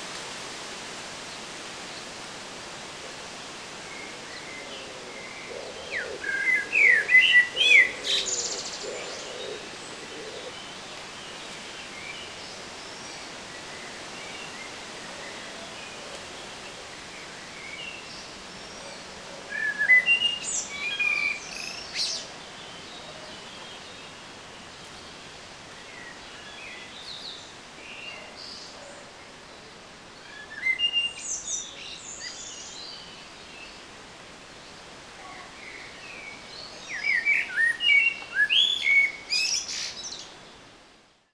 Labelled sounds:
Common Blackbird (Turdus merula)
- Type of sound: song